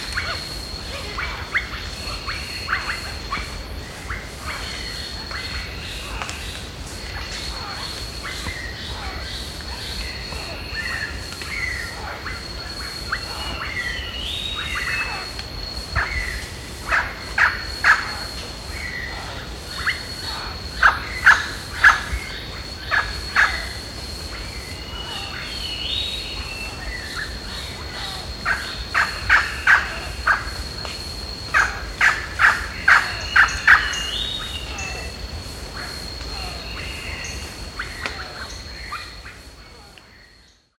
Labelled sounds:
Russet-backed Oropendola (Psarocolius angustifrons)
- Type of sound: call